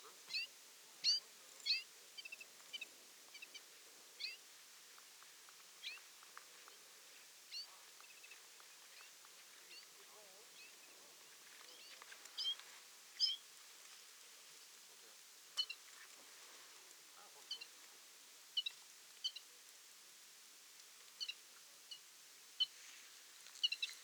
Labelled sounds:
Citril Finch (Carduelis citrinella)
- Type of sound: call, flight call
- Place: Arrondissement de Carpentras (near Bédoin), Vaucluse, Provence-Alpes-Côte d'Azur, France
- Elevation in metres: 1800
- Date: 2021-11-20 09:00